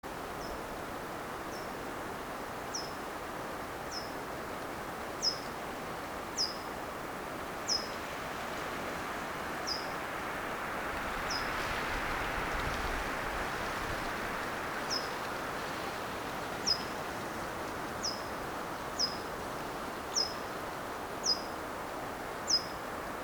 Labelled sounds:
Brambling (Fringilla montifringilla)
- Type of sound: alarm call
- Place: Momskiy Natsional'nyy Ulus, Sakha Republic, Russian Federation
- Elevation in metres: 420
- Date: 2021-06-17 07:30